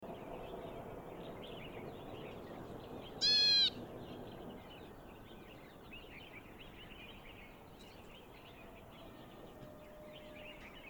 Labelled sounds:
Yellow-bellied Prinia (Prinia flaviventris)
- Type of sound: alarm call, call
- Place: Nong Gang, GuangXi, China/ 广西弄岗, China
- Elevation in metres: 1000
- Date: 2024-02-11 9:00
- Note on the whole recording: This sound like cat or sheep, very interesting